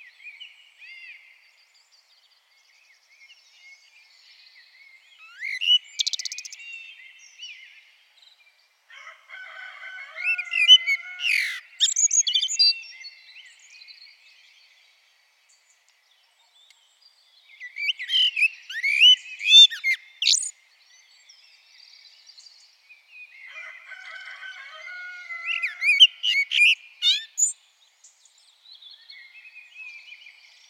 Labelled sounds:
Common Blackbird (Turdus merula)
- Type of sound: song